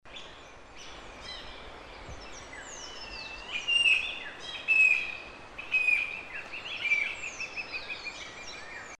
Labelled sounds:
White-throated Woodcreeper (Xiphocolaptes albicollis)
- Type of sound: song
- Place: Reserva Ecológica de Guapiaçu, RJ, Brazil
- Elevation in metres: 550
- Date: 2006-08-29 06:00